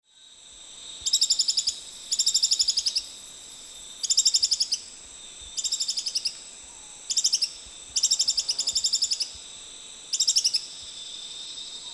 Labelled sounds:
Swallow-winged Puffbird (Chelidoptera tenebrosa)
- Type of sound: alarm call
- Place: Mana, piste ONF Dégrad Florian, French Guiana
- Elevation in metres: 20
- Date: 2010-08-31